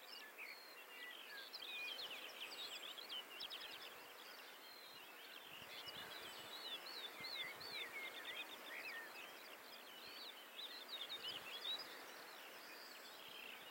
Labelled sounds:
Eurasian Skylark (Alauda arvensis)
- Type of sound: song